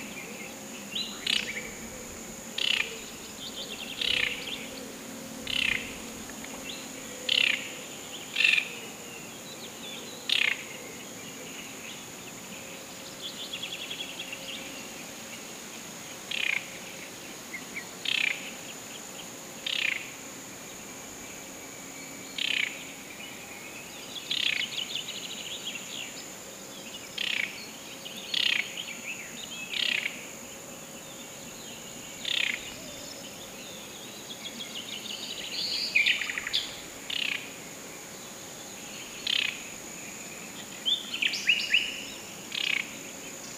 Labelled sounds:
Great Reed Warbler (Acrocephalus arundinaceus)
- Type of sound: call